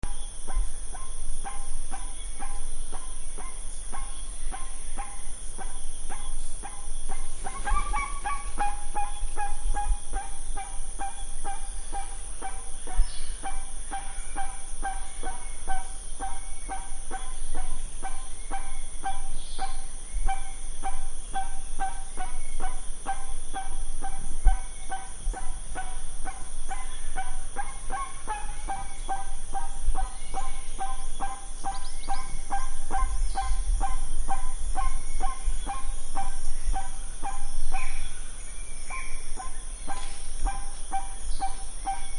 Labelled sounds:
Crested Guan (Penelope purpurascens)
- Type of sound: call, song
- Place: Uxpanapa road km 41, Veracruz, Mexico
- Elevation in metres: 150
- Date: 2007-06-10 19:00
- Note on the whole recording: lower calls at rest, more animated calls when flapping and walking up the branch